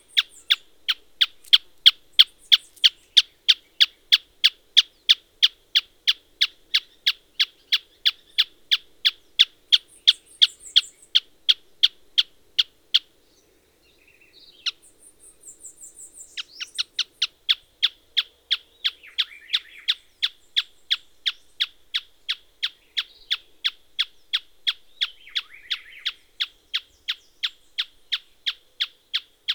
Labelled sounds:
Diamantina Tapaculo (Scytalopus diamantinensis)
- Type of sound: song